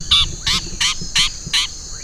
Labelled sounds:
Altamira Oriole (Icterus gularis)
- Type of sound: call
- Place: Mapastepec, Chiapas, Mexico
- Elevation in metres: 20
- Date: 2018-12-20 10:00